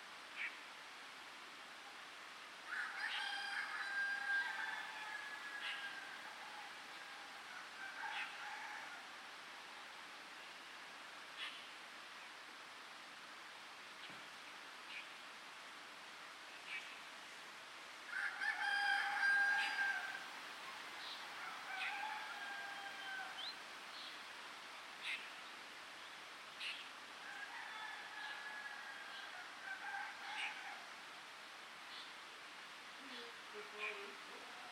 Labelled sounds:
Southern Marquesan Reed Warbler (Acrocephalus mendanae)